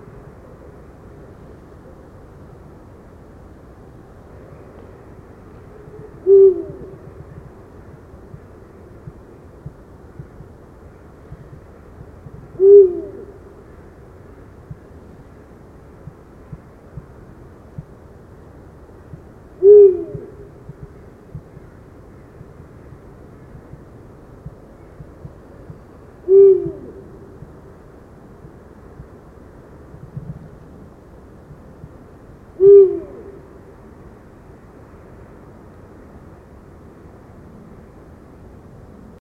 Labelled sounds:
Eurasian Eagle-Owl (Bubo bubo)
- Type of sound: song